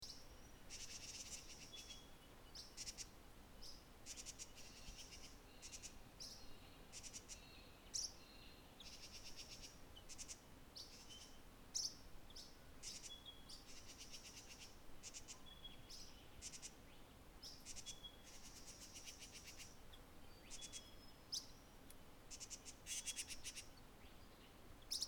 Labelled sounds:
Rockwarbler (Origma solitaria)
- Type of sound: call
- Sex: female, male
- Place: Glenorie, New South Wales, Australia
- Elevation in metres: 0
- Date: 2012-10-14 15:00
- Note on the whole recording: Pair of Origma solitaria hawking insects along a sandstone ledge, amongst heath species including grevillea buxifolia, hakea sericea, isopogon aneminofolius, lambertia formosa. The birds moved between the exposed sandstone, entering crevices and openings, and lower branches of bordering shrubs. Fine warm sunny afternoon